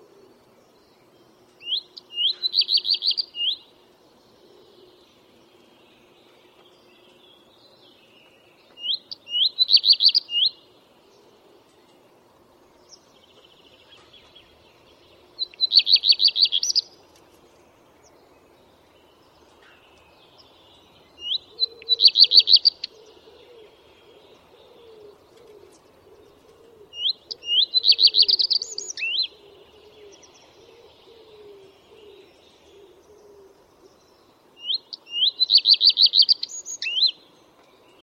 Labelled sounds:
Black Redstart (Phoenicurus ochruros)
- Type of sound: song